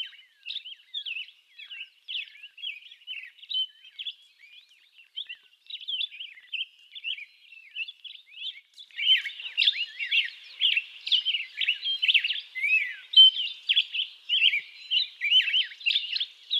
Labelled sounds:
Black-headed Grosbeak (Pheucticus melanocephalus)
- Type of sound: dawn song